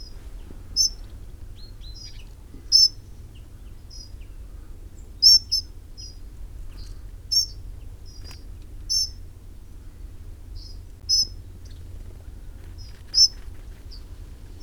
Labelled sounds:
Dunnock (Prunella modularis)
- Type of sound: call
- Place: Ryedale District (near Helperthorpe), North Yorkshire, England, United Kingdom
- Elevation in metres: 80
- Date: 2012-10-14 08:46